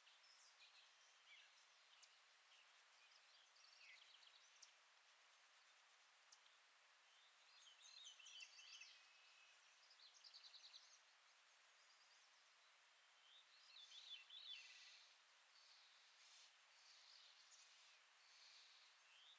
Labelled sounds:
Veery (Catharus fuscescens)